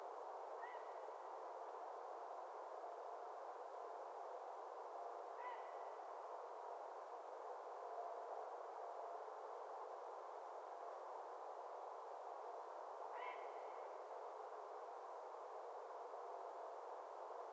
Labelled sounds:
Grey Heron (Ardea cinerea)
- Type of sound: flight call
- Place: Siebentischwald, Augsburg, Bavarian Swabia, Bavaria, Germany
- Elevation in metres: 500
- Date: 2015-09-01 05:00
- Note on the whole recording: in mixed forest - :sound was trapped